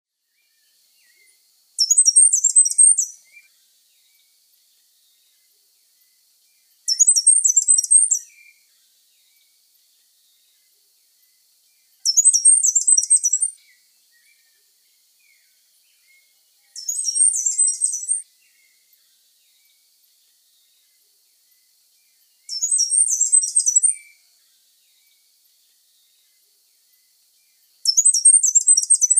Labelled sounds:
Orange-billed Sparrow (Arremon aurantiirostris)
- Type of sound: song
- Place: Mindo, Pichincha, Ecuador
- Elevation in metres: 1200
- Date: 2013-12-05 06:43